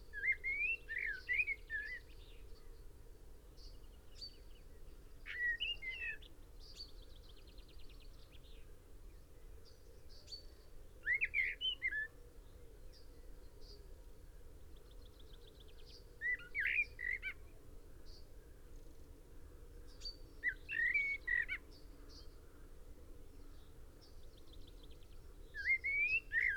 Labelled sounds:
Common Blackbird (Turdus merula)
- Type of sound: song